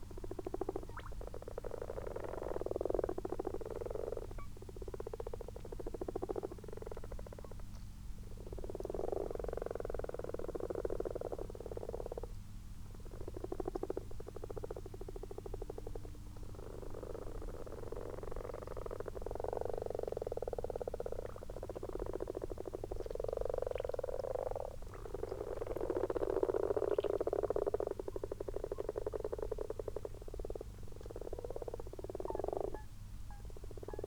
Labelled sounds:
Common Frog (Rana temporaria)
- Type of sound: advertisement call